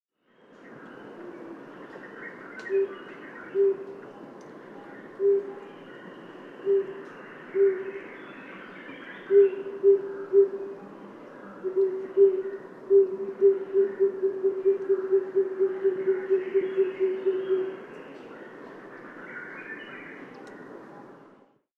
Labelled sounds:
Tambourine Dove (Turtur tympanistria)